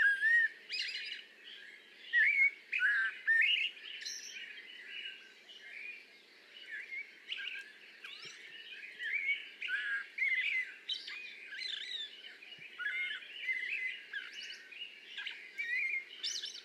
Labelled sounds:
Rufous-backed Thrush (Turdus rufopalliatus)
- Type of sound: song